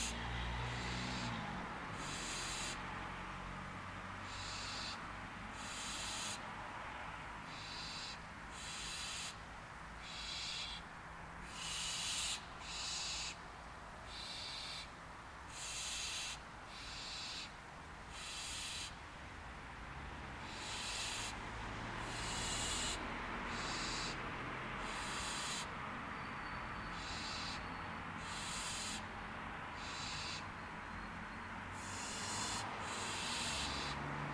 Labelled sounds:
Western Barn Owl (Tyto alba)